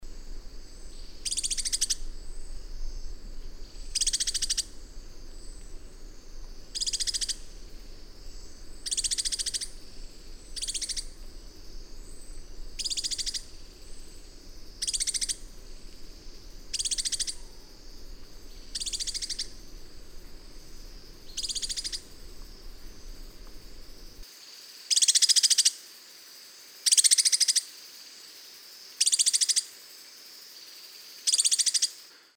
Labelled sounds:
Spot-backed Antbird (Hylophylax naevius)
- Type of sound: call
- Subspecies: theresae
- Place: Brazil Borba, Amazonas, Brazil
- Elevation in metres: 30
- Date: 2004-08-11 10:23